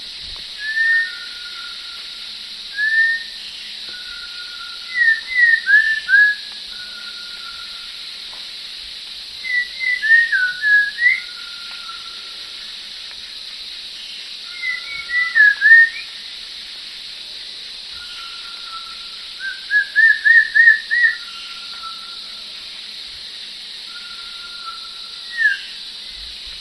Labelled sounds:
Rufous-tailed Shama (Copsychus pyrropygus)
- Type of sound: song
- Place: Borneo Rainforest Lodge, Danum Valley, Sabah, Borneo, Malaysia
- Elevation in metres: 170
- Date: 2015-04-16 10:30